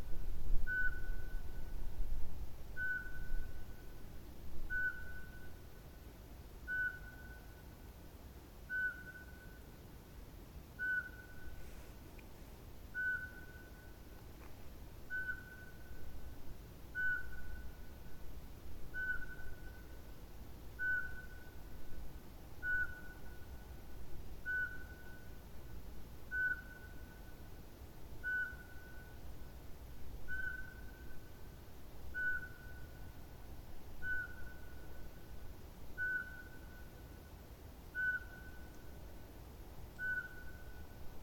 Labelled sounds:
Eurasian Pygmy Owl (Glaucidium passerinum)
- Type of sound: song